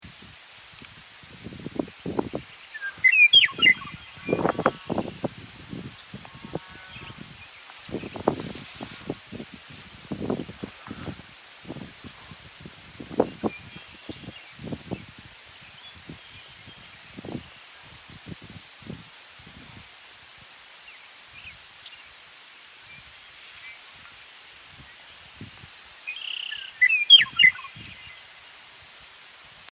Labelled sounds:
Western Meadowlark (Sturnella neglecta)
- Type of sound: song
- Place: Benton (near Burlington), Des Moines County, Iowa, United States
- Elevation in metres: 220
- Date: 2019-04-04 18:30
- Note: About 100ft away on a power line near farm fields